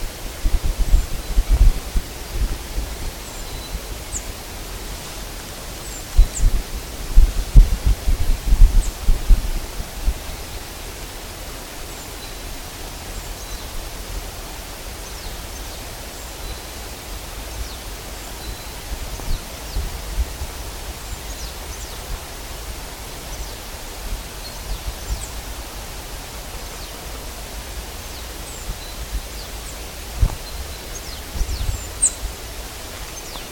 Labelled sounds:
Rock Bunting (Emberiza cia)
- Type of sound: call